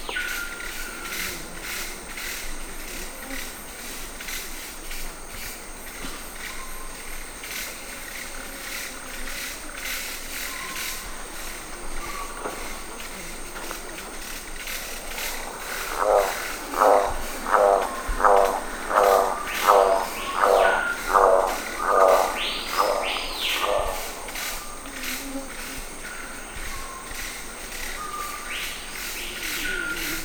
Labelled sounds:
Golden-collared Toucanet (Selenidera reinwardtii)
- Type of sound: canto